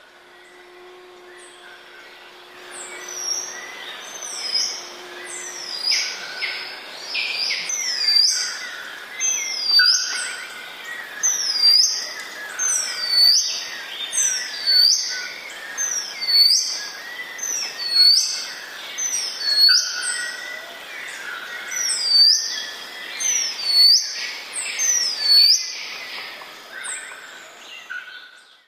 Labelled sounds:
Brazilian Laniisoma (Laniisoma elegans)
- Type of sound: song